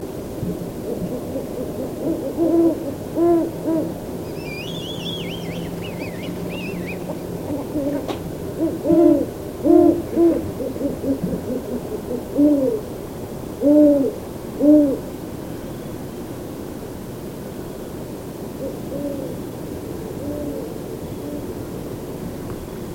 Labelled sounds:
Great Horned Owl (Bubo virginianus)
- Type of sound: call
- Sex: female, male
- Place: East Loma Alta Drive, Altadena, Los Angeles County, California, United States
- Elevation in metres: 460
- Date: 2016-02-03 23:42
- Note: Hoots and mating sounds by two great horned owls. I saw one bird (the female) after obtaining the recording. I moved the dish to track the male as it flew off, which is why its vocalizations fade in amplitude toward the end. Equipment: Sony PCM-M10 recorder, Sennheiser ME62 microphone, and a Telinga 22 inch dish. Modifications: cropped and amplified by 4 dB